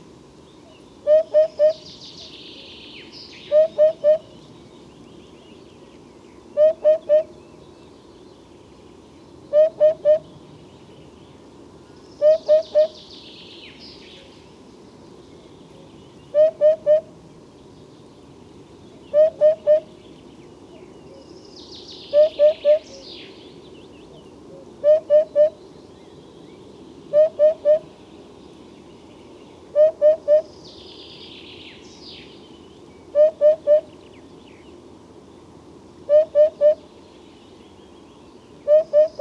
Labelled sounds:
Eurasian Hoopoe (Upupa epops)
- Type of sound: song